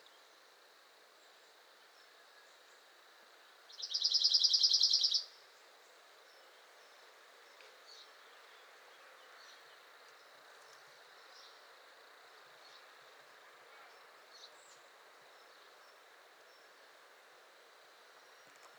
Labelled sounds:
Cirl Bunting (Emberiza cirlus)
- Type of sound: song